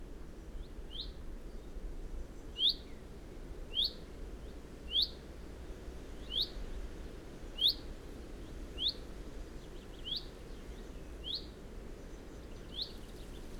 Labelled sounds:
Common Chaffinch (Fringilla coelebs)
- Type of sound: call
- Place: Sedgemoor, Somerset, England, United Kingdom
- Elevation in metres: 0
- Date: 2017-05-12 12:57